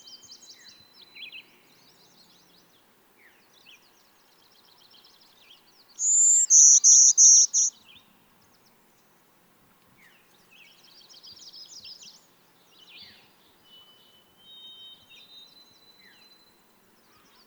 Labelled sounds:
Golden-winged Warbler (Vermivora chrysoptera)
- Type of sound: song